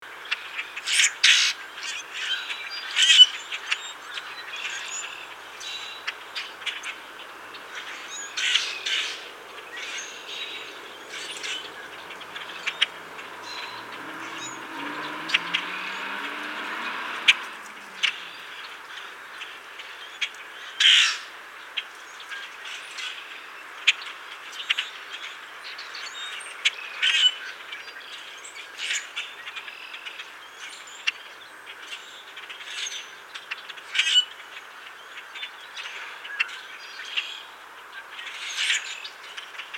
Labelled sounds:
Common Grackle (Quiscalus quiscula)
- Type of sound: call, song
- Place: Sioux Center, Sioux, Iowa, United States
- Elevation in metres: 440
- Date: 2013-04-19 20:03
- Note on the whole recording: Several birds calling and displaying around dusk. Recorded with homemade parabolic reflector and Olympus LS-10S. Filtered background noise below 1kHz